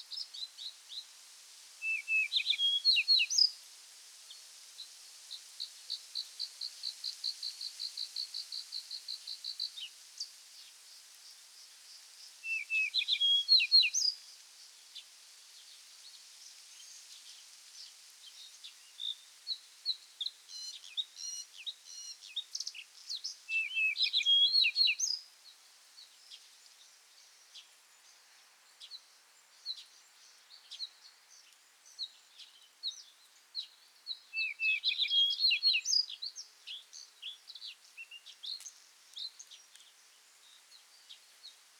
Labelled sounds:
Bluethroat (Luscinia svecica)
- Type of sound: song